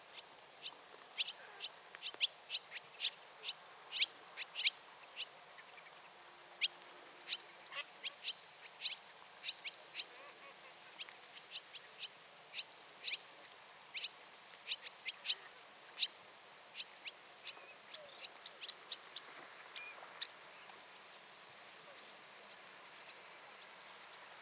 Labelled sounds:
Barn Swallow (Hirundo rustica)
- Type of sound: call, flight call
- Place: Tsagaan Burgaasanii Hüryee, Zereg, Khovd, Mongolia
- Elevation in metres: 1100
- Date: 2022-09-02 17:30